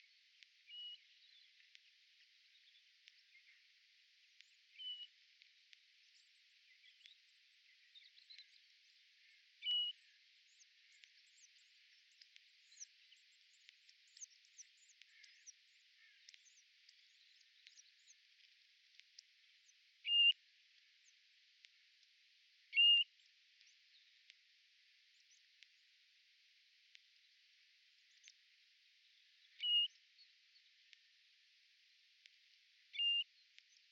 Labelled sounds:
European Golden Plover (Pluvialis apricaria)
- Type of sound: flight call
- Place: Albussac, Corrèze, Nouvelle-Aquitaine, France
- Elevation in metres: 500
- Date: 2021-10-12 10:20